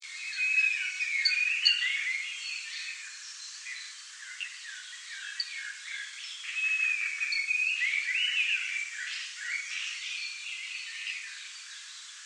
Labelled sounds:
Abyssinian Thrush (Turdus abyssinicus)
- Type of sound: song
- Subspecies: nyikae
- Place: Kimhandu Hill, Kipalu camp, Uluguru South F.R, Morogoro Region, Tanzania
- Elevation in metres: 2145
- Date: 1992-10-22 05:38
- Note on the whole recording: The file name states this is a olive thrush - well since the taxonomy have moved the subspecies to another species – the T. abyssinicus